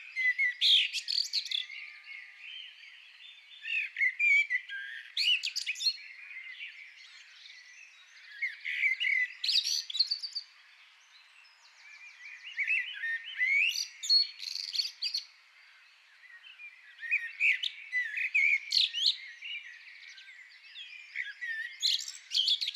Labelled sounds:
Common Blackbird (Turdus merula)